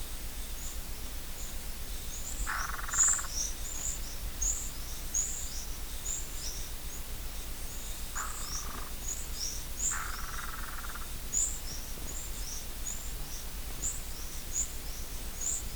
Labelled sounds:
Natterer's Slaty Antshrike (Thamnophilus stictocephalus)
- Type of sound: call